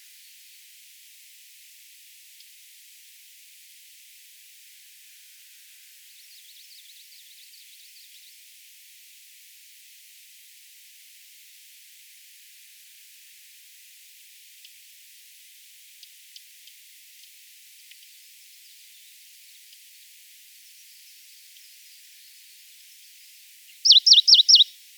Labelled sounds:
Dusky Warbler (Phylloscopus fuscatus)
- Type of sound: song